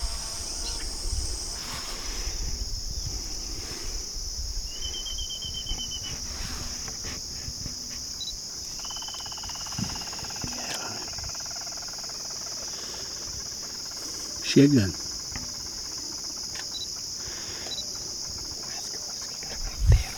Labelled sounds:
Grey-breasted Crake (Laterallus exilis)
- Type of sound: alarm call, call, song, subsong
- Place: Campestre de Goiás, Campestre de Goiás, Goiás, Brazil
- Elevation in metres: 650
- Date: 2019-12-27 08:00
- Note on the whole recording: Ave descoberta pelo Prof. André Mendonça e Marcia Bessa - Corrego Campestres, Cidade d e Campestres Goiás - Área alagada com vegetações diversas de plantas palúdicas predominando tabocais e o invasor capim braquiada -do-brejo